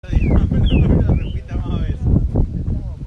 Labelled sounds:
Green-winged Saltator (Saltator similis)
- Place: Buenos Aires, Comuna 1, Buenos Aires, Argentina
- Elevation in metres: 10
- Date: 2023-10-14 12:05